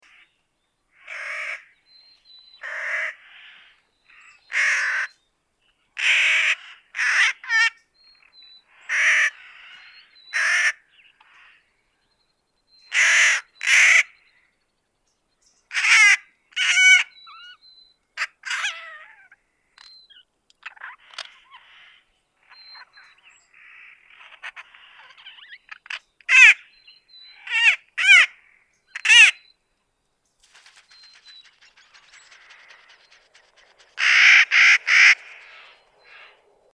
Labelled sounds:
Clark's Nutcracker (Nucifraga columbiana)
- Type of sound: call
- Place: Black Mountain, Conejos Co., Colorado, United States
- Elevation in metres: 3250
- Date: 2012-06-30 07:30
- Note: natural vocalization from a bird that was part of a group of 15-20, feeding on seeding Bristlecone pines. Most of the group was silent, but occasionally a bird would break out into a series of calls like this